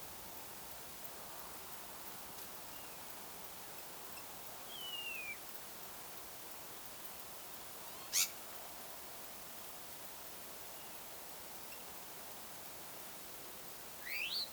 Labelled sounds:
Common Starling (Sturnus vulgaris)